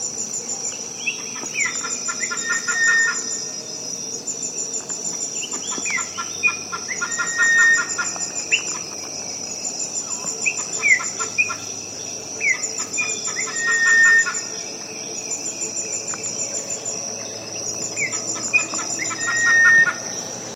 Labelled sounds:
Brown Illadopsis (Illadopsis fulvescens)